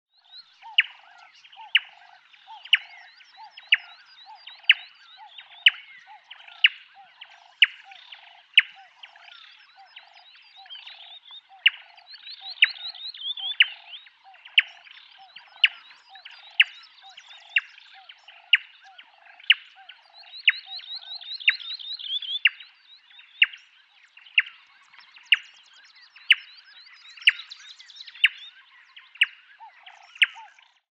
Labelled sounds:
Grey Wren-Warbler (Calamonastes simplex)
- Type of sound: song
- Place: South of Yabello, Ethiopia
- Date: 2015-12-15 8:30